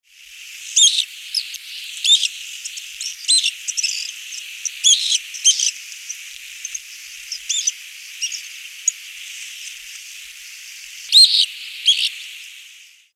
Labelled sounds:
Straight-billed Earthcreeper (Ochetorhynchus ruficaudus)
- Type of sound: song
- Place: RP Laguna Diamante-, Mendoza, Argentina
- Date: 2007-02-22